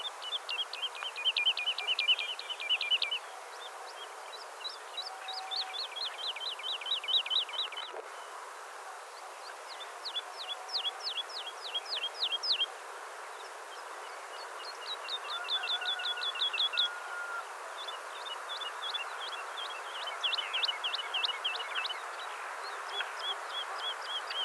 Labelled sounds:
Woodlark (Lullula arborea)
- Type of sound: song